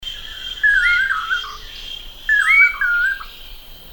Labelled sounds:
Lance-tailed Manakin (Chiroxiphia lanceolata)
- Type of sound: song
- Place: San Lorenzo District, Chiriqui, Panama
- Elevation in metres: 12
- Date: 2013-04-07 07:30
- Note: Alteration to cut: No filtering or other manipulations were applied to this recording; Habitat: Secondary-growth deciduous tropical forest. Pair of individual were nine meters from microphone and 1.8m off ground in understory; Behavior: Example of duetting between a third-year and definitive (4+ year) male, both banded as part of Dr. Emily DuVal's long-term study. Both duets are examples of "salir-querico" described in DuVal (2007, in The Auk). In first duet, third-year individual initiates duet with "salir" call and then gives a "querico" call; the definitive male gives a "querico" that overlaps with the "salir." In the second duet, the definitive male initiates with a "salir" (with overlapping "querico" from third-year individual) and then gives a "querico."